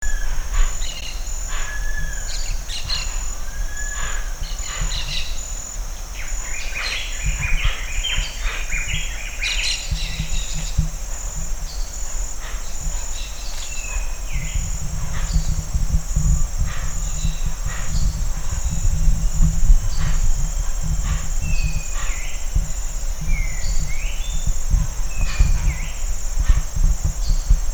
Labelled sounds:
Hoatzin (Opisthocomus hoazin)
- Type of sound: call
- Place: Ramal Seringal Cachoeira, Xapuri, Acre, Brazil
- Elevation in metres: 260
- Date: 2013-06-23 07:00